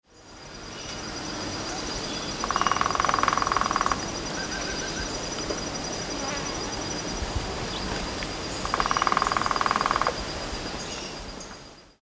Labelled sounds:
Golden-olive Woodpecker (Colaptes rubiginosus)
- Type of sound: drum
- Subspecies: rubripileus
- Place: Loja: Sozoranga area, Ecuador
- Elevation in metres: 1700